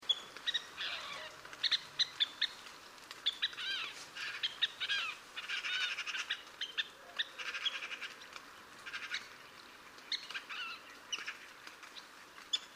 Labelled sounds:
Water Rail (Rallus aquaticus)
- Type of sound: call
- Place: Urdaibai, Bizkaia, Euskal Herria, Spain
- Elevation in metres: 0
- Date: 2015-08-07 20:07